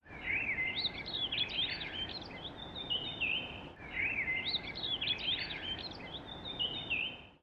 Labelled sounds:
Rustic Bunting (Emberiza rustica)
- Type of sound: song
- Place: Krokbäck, Umeå Municipality, Västerbottens län, Sweden
- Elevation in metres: 110
- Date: 2021-05-09 06:00
- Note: Heard only once, suggesting overflying bird. Another individual was also heard singing only once at the same locality about one hour later, check XC646715, prompting the question whether RB sings during active migration. Looped track